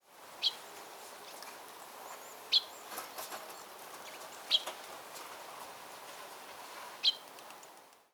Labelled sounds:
Eurasian Tree Sparrow (Passer montanus)
- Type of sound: call
- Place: Järveküla, Viljandi Parish, Viljandi maakond, Estonia
- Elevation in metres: 50
- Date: 2024-01-20 11:00
- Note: "Cvyp" call